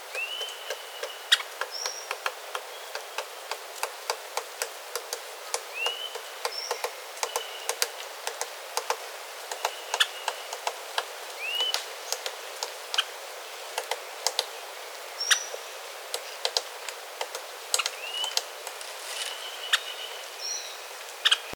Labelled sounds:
Scarlet-backed Woodpecker (Veniliornis callonotus)
- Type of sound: call